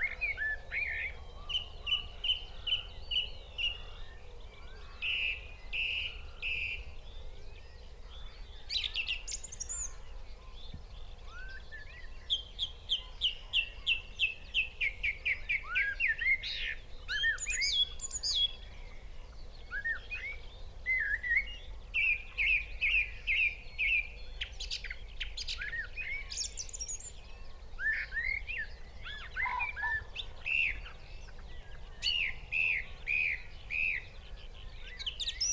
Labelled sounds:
Song Thrush (Turdus philomelos)
- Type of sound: song